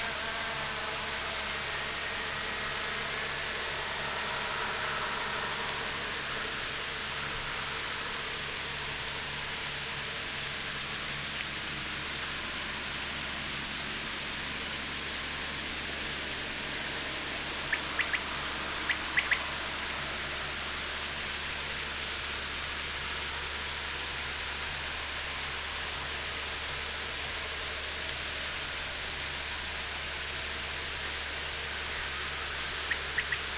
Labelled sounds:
Common Quail (Coturnix coturnix)
- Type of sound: song